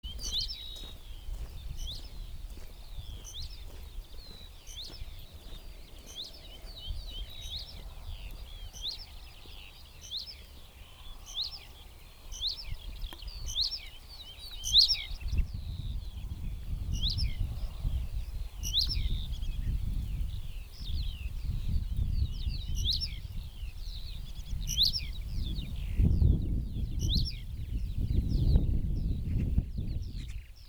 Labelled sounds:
Tawny Pipit (Anthus campestris)
- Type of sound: song
- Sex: male
- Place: Dombarovsky District, Orenburgskaya oblast, Russian Federation
- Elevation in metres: 280
- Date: 2014-05-18 06:30